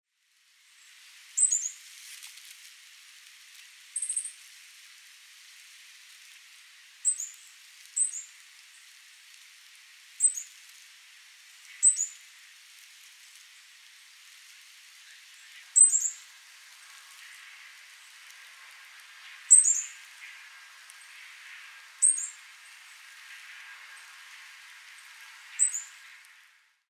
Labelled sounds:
Yellow-bellied Tit (Pardaliparus venustulus)
- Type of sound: call
- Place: Cape Nanhui, China
- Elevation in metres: 0
- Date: 2020-10-25 14:00